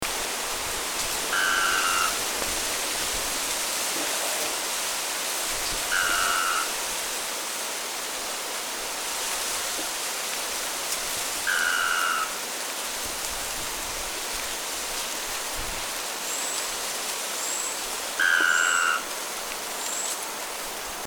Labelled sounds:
Northern Bentbill (Oncostoma cinereigulare)
- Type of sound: call
- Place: Reserva de la Biosfera Selva el Ocote, Chiapas, Mexico
- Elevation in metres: 950
- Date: 2015-03-22 13:37